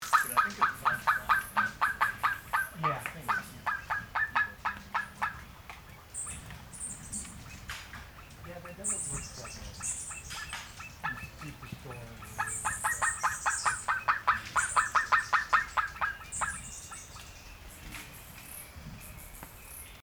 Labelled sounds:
Band-tailed Guan (Penelope argyrotis)
- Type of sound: call
- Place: RNA El Dorado, Sierra de Santa Marta, Magdalena, Colombia
- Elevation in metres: 2000
- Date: 2019-10-18 17:00
- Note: About 10m away in cloud forest